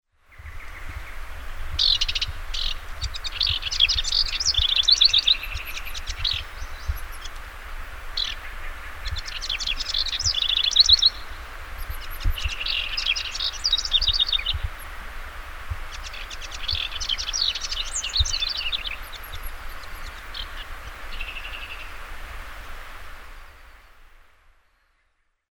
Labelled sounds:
House Wren (Troglodytes aedon)
- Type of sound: call, song
- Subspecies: parkmanii
- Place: Page Springs Campground, Harney County, Oregon, United States
- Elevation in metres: 1300
- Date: 2020-07-13 05:34